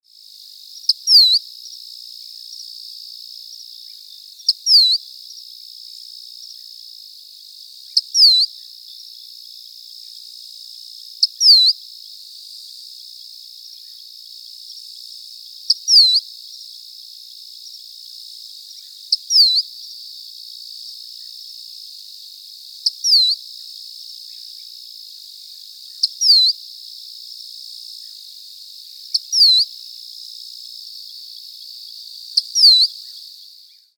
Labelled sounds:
Spot-tailed Nightjar (Hydropsalis maculicaudus)
- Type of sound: song
- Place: Estancia Golondrina, Caaguazu, Paraguay
- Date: 2000-10-07